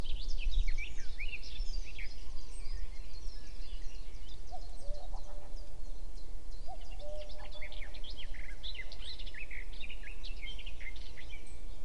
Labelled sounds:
Common Cuckoo (Cuculus canorus)
- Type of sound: call, song
- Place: Bishops Wood, near Chipnall, Shropshire/Staffordshire, England, United Kingdom
- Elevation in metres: 140
- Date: 2021-04-30 12:00